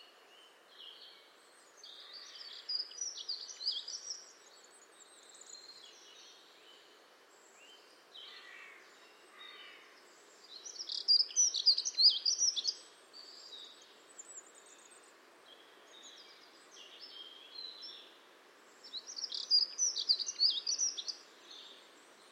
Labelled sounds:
Dunnock (Prunella modularis)
- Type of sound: song